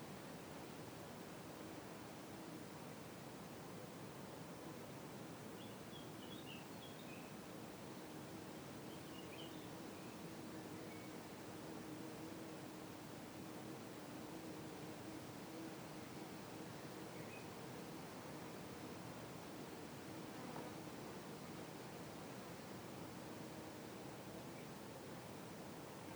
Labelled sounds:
Eurasian Blackcap (Sylvia atricapilla)